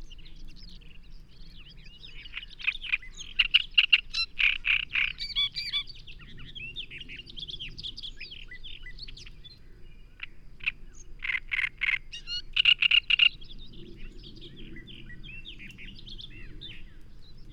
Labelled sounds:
Great Reed Warbler (Acrocephalus arundinaceus)
- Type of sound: song